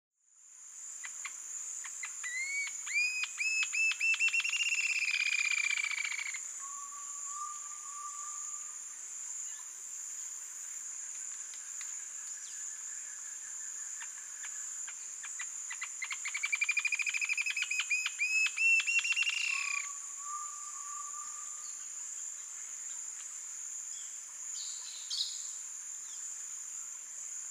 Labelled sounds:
Bluish-fronted Jacamar (Galbula cyanescens)
- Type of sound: song
- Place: Senador Guiomard, Acre, Brazil
- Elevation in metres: 180
- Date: 2013-07-14 16:30